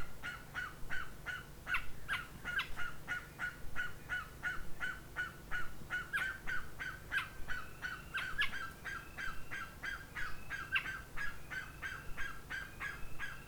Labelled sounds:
Andean Guan (Penelope montagnii)